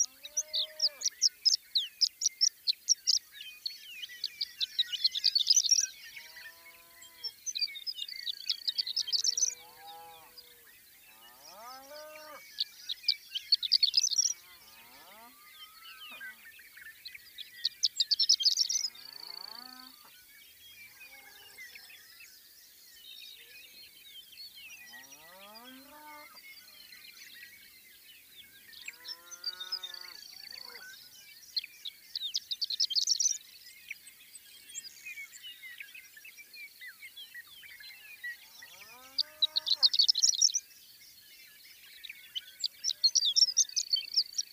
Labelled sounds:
Horned Lark (Eremophila alpestris)
- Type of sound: song